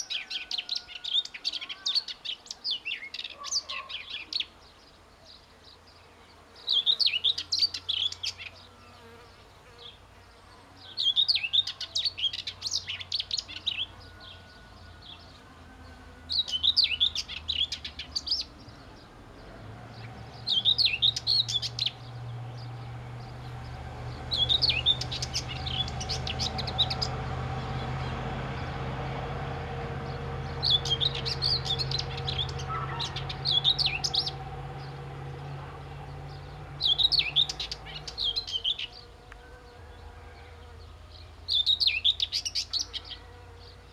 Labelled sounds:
Common Whitethroat (Curruca communis)